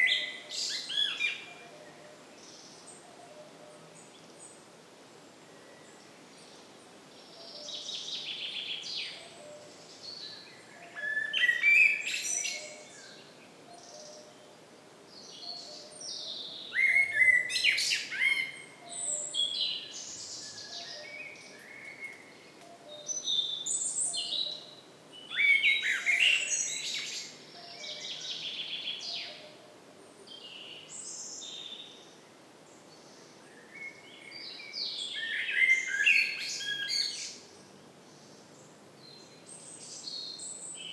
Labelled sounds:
Common Blackbird (Turdus merula)
- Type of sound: song